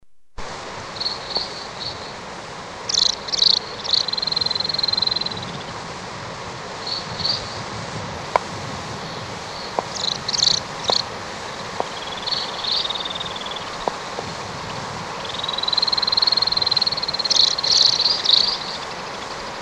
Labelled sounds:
Streak-throated Canastero (Asthenes humilis)
- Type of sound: db-trill song and song, two birds
- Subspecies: robusta
- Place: Puno: Abra La Raya, Peru
- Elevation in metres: 4000
- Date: 1983-12-17